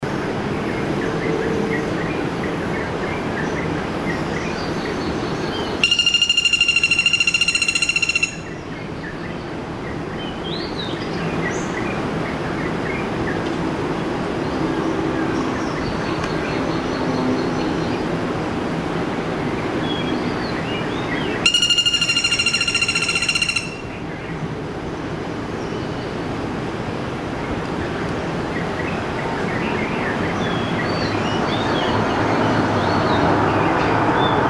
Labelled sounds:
Common Flameback (Dinopium javanense)
- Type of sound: call
- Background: oriental magpie-robin (Copsychus saularis), yellow-vented bulbul (Pycnonotus goiavier), olive-backed sunbird (Cinnyris jugularis)
- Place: Binjai Park, Singapore
- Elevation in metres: 20
- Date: 2017-03-16 07:00